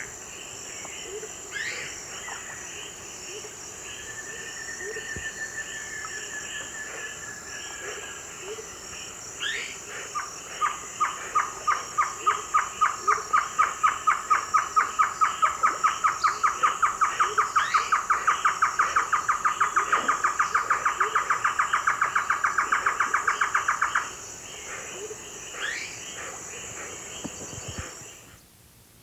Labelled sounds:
Great Antshrike (Taraba major)
- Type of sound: song